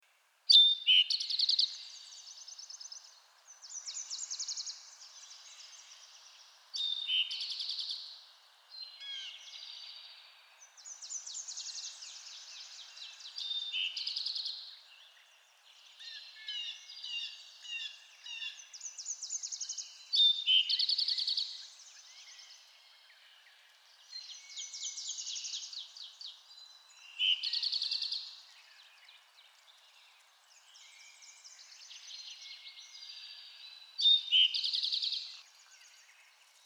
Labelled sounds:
Eastern Towhee (Pipilo erythrophthalmus)
- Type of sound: song
- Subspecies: erythrophthalmus
- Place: South Staley Lake Road, Crawford County, Michigan, United States
- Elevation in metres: 360
- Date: 2023-05-20 06:37